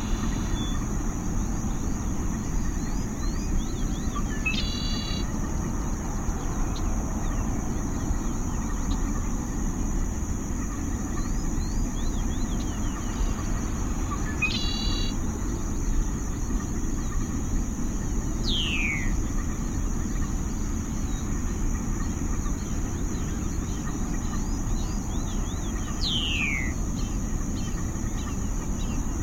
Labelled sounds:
Red-winged Blackbird (Agelaius phoeniceus)
- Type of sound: call